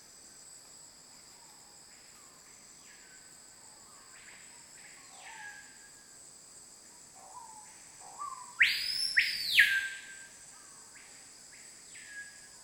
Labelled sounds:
Screaming Piha (Lipaugus vociferans)
- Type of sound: song